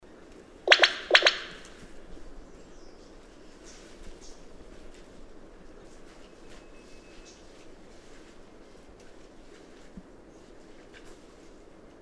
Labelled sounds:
Black Sicklebill (Epimachus fastosus)
- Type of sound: song
- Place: near Camp David, Arfak Mountains, Papua, Indonesia
- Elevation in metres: 1900
- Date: 2009-07-16 07:00